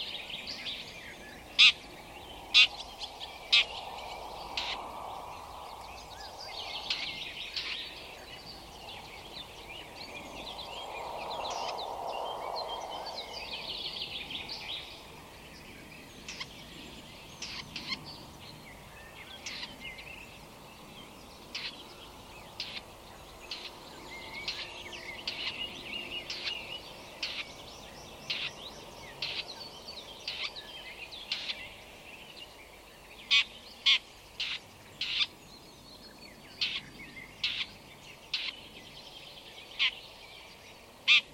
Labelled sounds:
Red-backed Shrike (Lanius collurio)